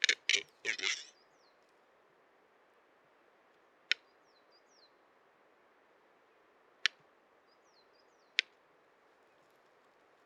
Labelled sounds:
Western Capercaillie (Tetrao urogallus)
- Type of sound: song